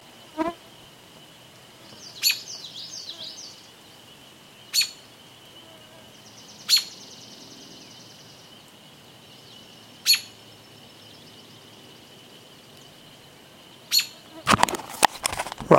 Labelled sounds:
American Robin (Turdus migratorius)
- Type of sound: call
- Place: Peterborough, Peterborough County, Ontario, Canada
- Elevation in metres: 220
- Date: 2015-05-26 09:00
- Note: Calling from below lookout at Miller Creek